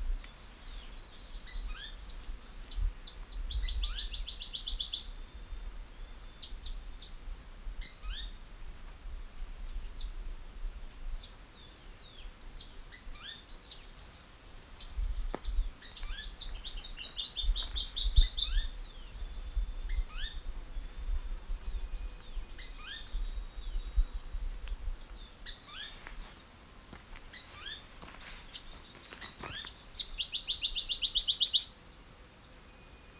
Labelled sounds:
Black-crested Warbler (Myiothlypis nigrocristata)